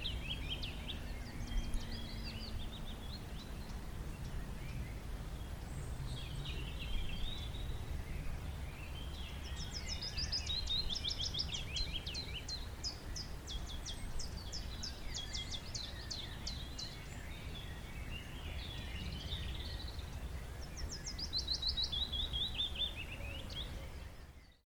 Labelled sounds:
Willow Warbler (Phylloscopus trochilus)
- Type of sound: song